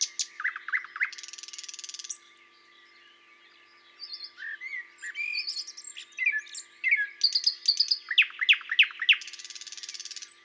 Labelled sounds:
Thrush Nightingale (Luscinia luscinia)